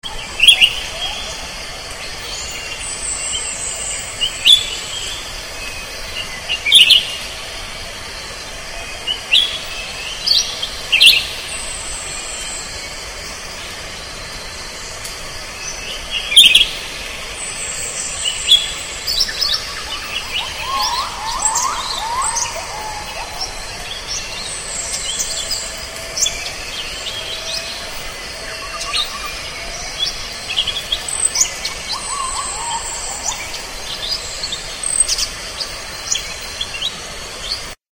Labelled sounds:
Blue-winged Leafbird (Chloropsis moluccensis)
- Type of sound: call, song
- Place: Mului, Gunung Lumut Protection Forest, East Kalimantan, Borneo, Indonesia
- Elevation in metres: 380
- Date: 2005-04-09
- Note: Morning. Along path through hutan adat. Scores for song